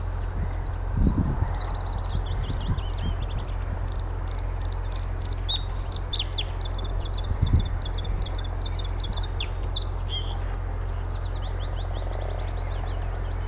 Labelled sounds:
Bluethroat (Luscinia svecica)
- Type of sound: song